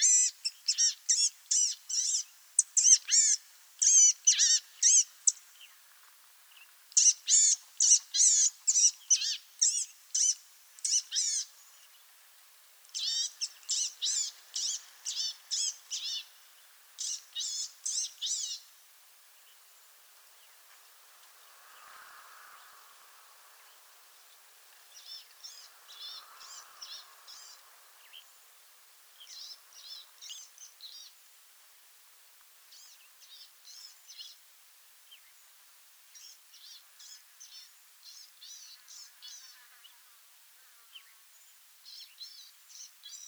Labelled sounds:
Blue-grey Gnatcatcher (Polioptila caerulea)